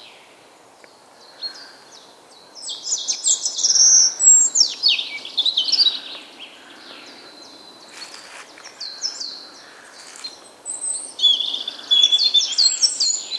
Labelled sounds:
European Robin (Erithacus rubecula)
- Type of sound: song